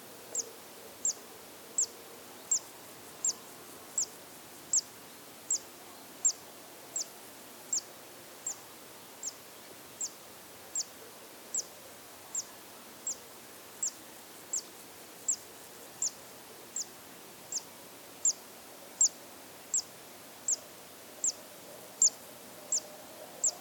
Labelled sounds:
Zitting Cisticola (Cisticola juncidis)
- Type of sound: song
- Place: Kalmthout, Antwerpen, Vlaanderen, Belgium
- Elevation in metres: 20
- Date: 2020-08-11 00:00